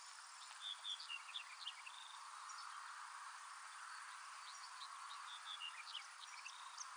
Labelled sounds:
Black-headed Bunting (Emberiza melanocephala)
- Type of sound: song
- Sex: male
- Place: Plateau de Valensole, France
- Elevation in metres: 650
- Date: 2023-06-23 19:30
- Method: in the hand